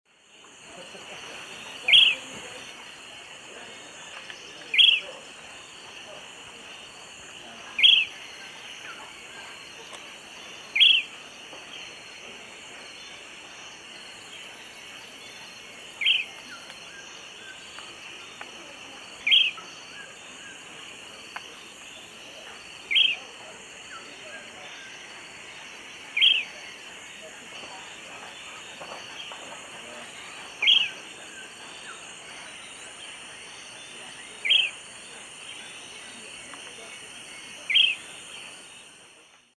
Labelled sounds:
Short-crested Flycatcher (Myiarchus ferox)
- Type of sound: dawn song
- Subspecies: ferox
- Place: Sucumbíos: 'La Selva Jungle Lodge', n bank Río Napo, Ecuador
- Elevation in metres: 220